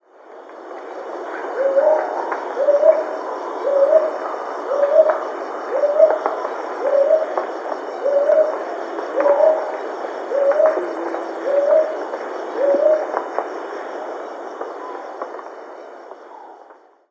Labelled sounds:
Brown Hawk-Owl (Ninox scutulata)
- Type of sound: song
- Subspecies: burmanica
- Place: Wat Pa Doi Pha Kham, Wiang Kaen District, Chiang Rai, Thailand
- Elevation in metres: 500
- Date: 2023-08-17 19:24